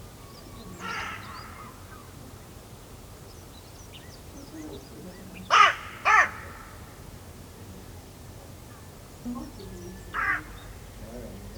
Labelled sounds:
Carrion Crow (Corvus corone)
- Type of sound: call
- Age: adult
- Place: Straumsbukta SNI, Norway
- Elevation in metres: 10
- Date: 2021-04-25 06:00